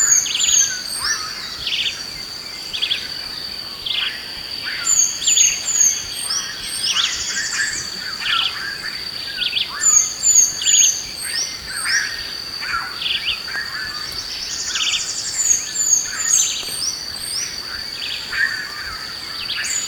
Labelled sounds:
Chestnut-headed Tanager (Thlypopsis pyrrhocoma)
- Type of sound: song